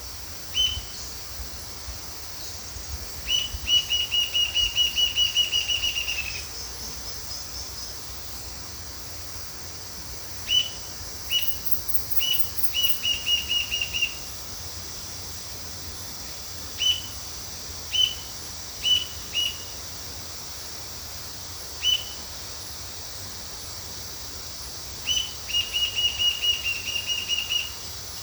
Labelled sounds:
Rufous-tailed Jacamar (Galbula ruficauda)
- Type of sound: song
- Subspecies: rufoviridis
- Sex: male
- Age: adult
- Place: Serra do Mato Grosso, Saquarema, Rio de Janeiro, Brazil
- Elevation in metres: 80
- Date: 2020-02-14 11:45